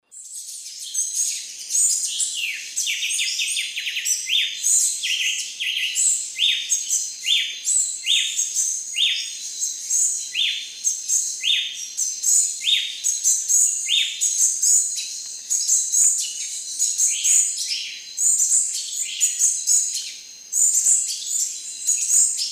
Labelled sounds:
Ochre-breasted Tanager (Chlorothraupis stolzmanni)
- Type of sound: dawn song
- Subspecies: dugandi
- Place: Esmeraldas: Charco Vicente, Río San Miguel, Cotacachi-Cayapas Ecological Reserve, Ecuador
- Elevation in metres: 450
- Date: 2001-05-23